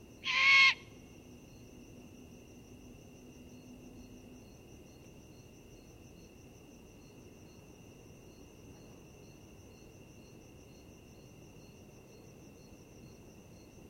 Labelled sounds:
Great Horned Owl (Bubo virginianus)
- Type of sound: begging call